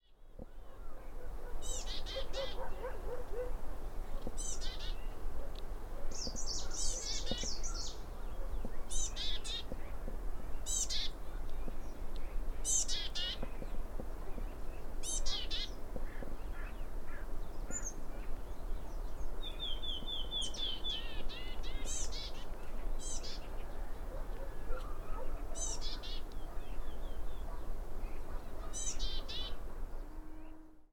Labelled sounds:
Willow Tit (Poecile montanus)
- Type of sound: begging call, call
- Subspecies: songarus
- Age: juvenile
- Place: Jyrgalan - area around village, Kyrgyzstan
- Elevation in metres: 2300
- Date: 2022-07-15 07:30
- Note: Juvenile calling and begging whilst following adult